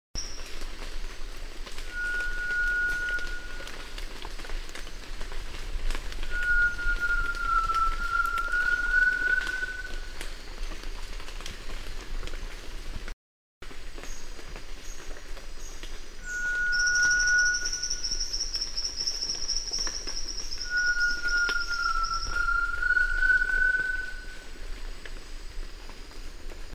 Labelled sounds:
Variegated Tinamou (Crypturellus variegatus)
- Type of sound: Song